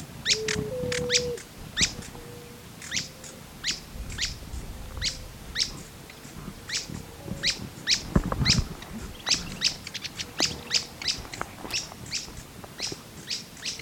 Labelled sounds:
Necklaced Spinetail (Synallaxis stictothorax)